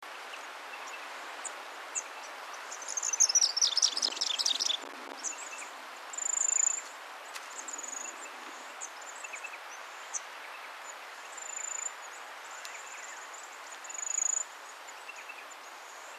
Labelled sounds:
Splendid Fairywren (Malurus splendens)
- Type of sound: song
- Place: Stirling Range NP, WA, Australia
- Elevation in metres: 230
- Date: 2009-10-23